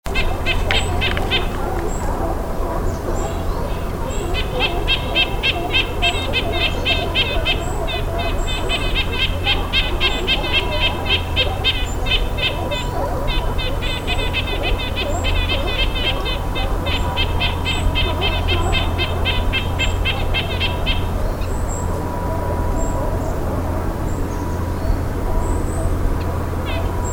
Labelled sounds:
Red-breasted Nuthatch (Sitta canadensis)
- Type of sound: call
- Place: Rocky Point Bird Observatory, Metchosin, Vancouver Island, BC, Canada
- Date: 2012-08-16 09:39